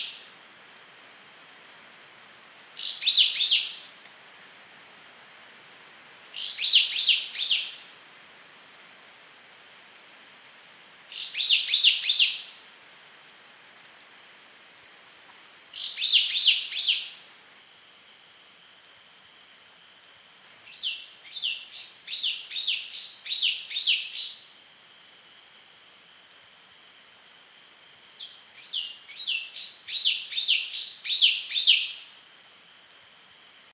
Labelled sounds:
Yellow-green Grosbeak (Caryothraustes canadensis)